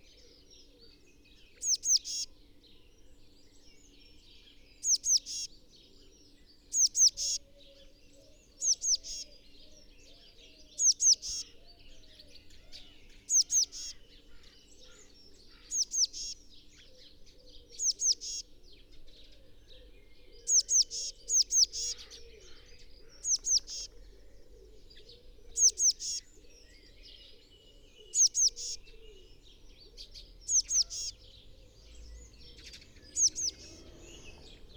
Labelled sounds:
Eurasian Blue Tit (Cyanistes caeruleus)
- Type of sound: call